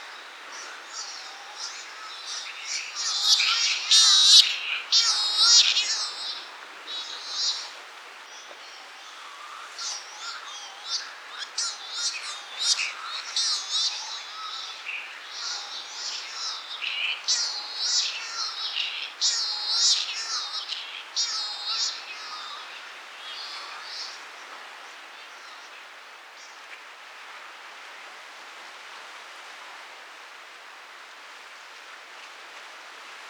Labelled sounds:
Scopoli's Shearwater (Calonectris diomedea)